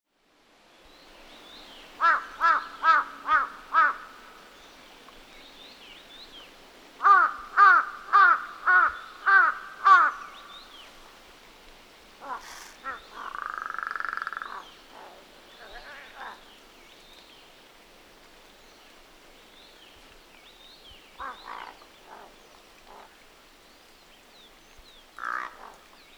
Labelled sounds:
Large-billed Crow (Corvus macrorhynchos)
- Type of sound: call, song
- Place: Wushe, Taiwan
- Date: 2008-03-14